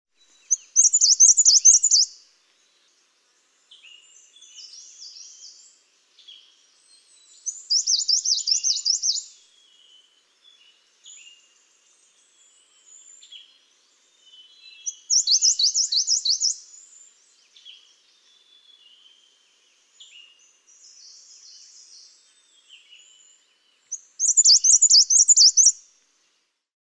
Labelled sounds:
Blyth's Leaf Warbler (Phylloscopus reguloides)